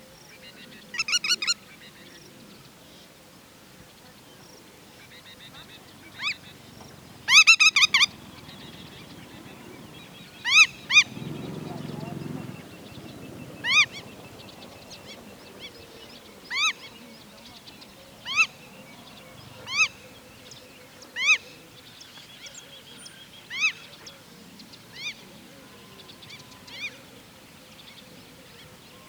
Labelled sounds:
African Wattled Lapwing (Vanellus senegallus)
- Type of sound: flight call, song
- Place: Lambwe West (near Homa Bay), Lambwe, Homa Bay County, Kenya
- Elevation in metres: 1200
- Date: 2023-06-03 07:00